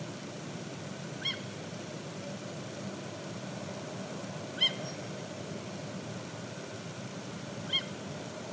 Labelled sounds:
Common Gull (Larus canus)
- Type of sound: nocturnal flight call
- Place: Home, Highland Council, Scotland, United Kingdom
- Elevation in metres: 70
- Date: 2020-04-24 00:00